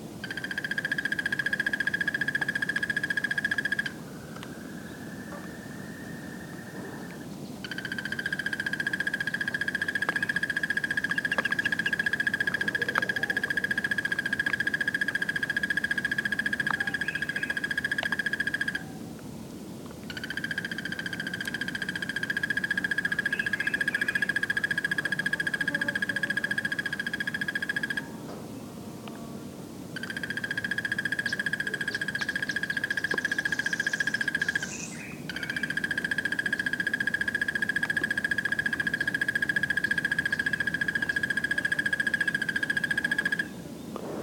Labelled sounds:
Crested Barbet (Trachyphonus vaillantii)
- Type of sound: song